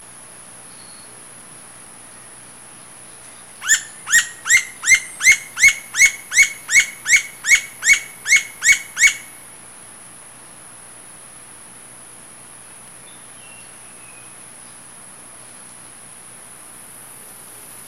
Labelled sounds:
Bronze-winged Woodpecker (Colaptes aeruginosus)
- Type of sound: call, long call
- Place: Rancho Cielito, Tamaulipas 100 -, Mexico
- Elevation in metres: 1000
- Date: 2000-06-02 16:00